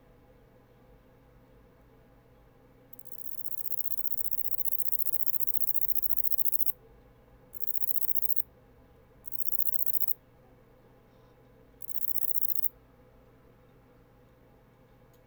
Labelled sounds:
Bicolorana bicolor
- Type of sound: calling song
- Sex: male
- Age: adult
- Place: Lyulin Mt., Vladaya gorge, E of Kurlezh settlement, Bulgaria
- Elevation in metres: 800
- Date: 2009-07-20 18:50
- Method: studio recording